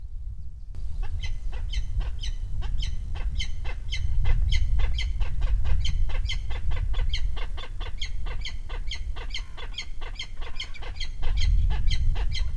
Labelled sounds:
Peregrine Falcon (Falco peregrinus)
- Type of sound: alarm call
- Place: Werkendam, Werkendam, North Brabant, Netherlands
- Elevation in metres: 0
- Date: 2014-09-27 15:30
- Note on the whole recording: Agitated calls of a pair, calling after an interference of a third Peregrine